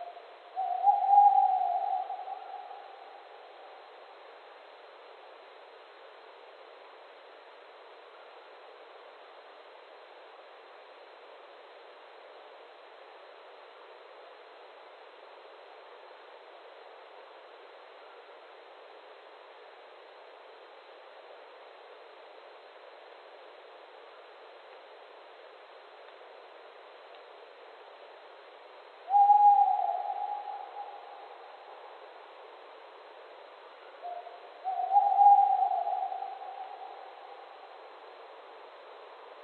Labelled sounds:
Tawny Owl (Strix aluco)
- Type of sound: song